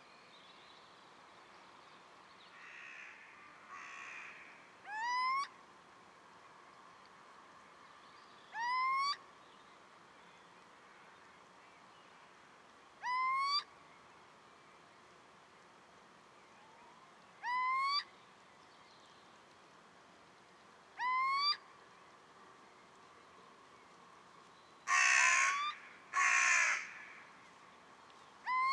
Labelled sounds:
Little Owl (Athene noctua)